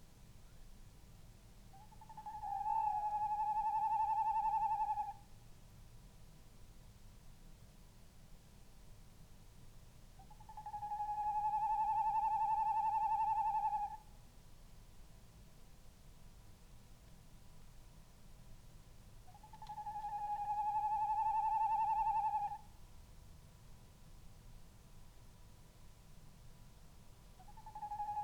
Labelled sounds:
Tawny Owl (Strix aluco)